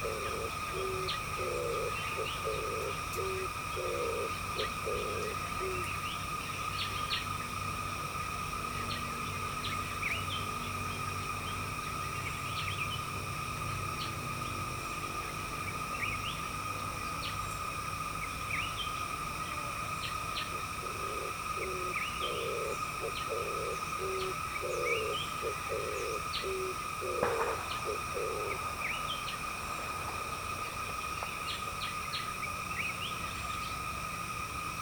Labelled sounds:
Striated Bulbul (Alcurus striatus)
- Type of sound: call